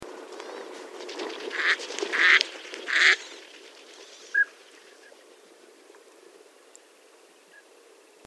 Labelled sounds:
Yellow-billed Pintail (Anas georgica)
- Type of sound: call
- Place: Ondores, Junin, Peru
- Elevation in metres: 4100
- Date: 2009-11-18 17:00